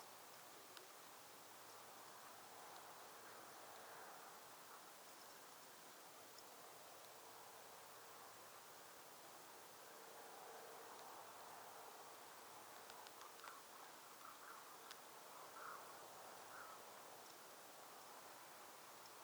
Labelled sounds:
Demoiselle Crane (Grus virgo)
- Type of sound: nocturnal flight call
- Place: Birlik, Baydibek District, South Kazakhstan Province, Kazakhstan
- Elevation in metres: 380
- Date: 2022-03-26 02:42